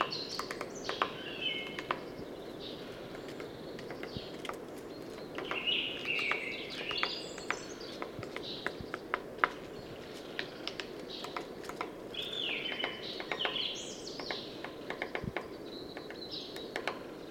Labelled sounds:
Lesser Spotted Woodpecker (Dryobates minor)